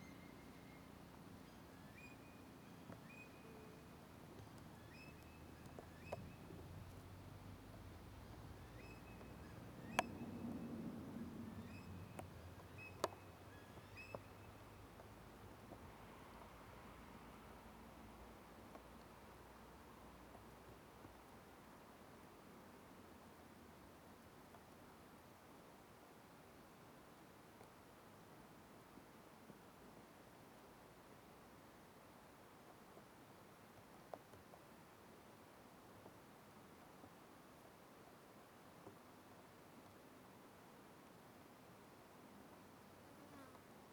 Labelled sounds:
Eurasian Curlew (Numenius arquata)